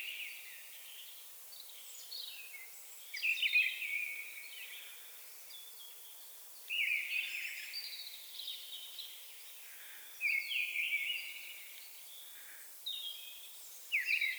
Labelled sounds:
Mistle Thrush (Turdus viscivorus)
- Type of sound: song